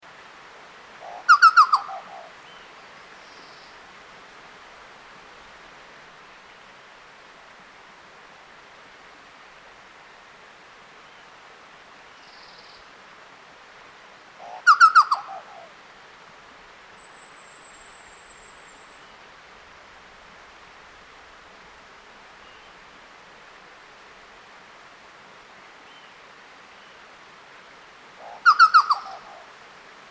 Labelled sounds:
Chucao Tapaculo (Scelorchilus rubecula)
- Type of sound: song
- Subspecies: rubecula
- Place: Altos de Lircay NP, Chile
- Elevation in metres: 1200